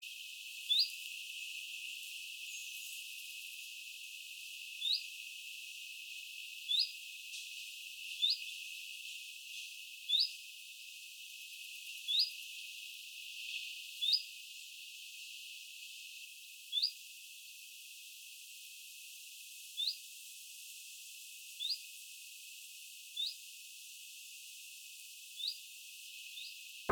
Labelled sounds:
Common Chiffchaff (Phylloscopus collybita)
- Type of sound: call
- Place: Cheboksary, gorod Cheboksary, Республика Чувашская - Чувашия, Russian Federation
- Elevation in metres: 190
- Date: 2014-08-12 12:00